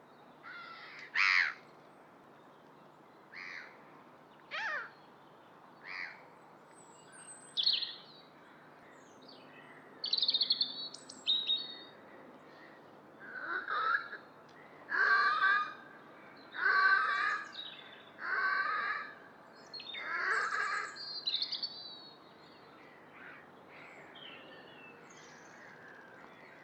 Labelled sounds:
Red-necked Grebe (Podiceps grisegena)